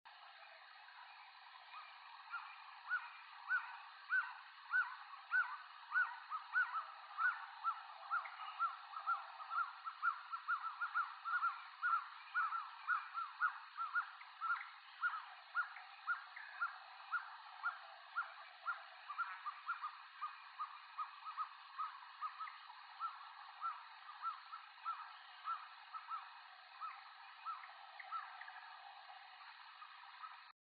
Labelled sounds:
Amazonian Trogon (Trogon ramonianus)
- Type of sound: song
- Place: Mata da Ozara, São Sebastião do Tocantins, Tocantins, Brazil
- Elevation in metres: 110
- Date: 2014-06-28 07:00
- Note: Couple song together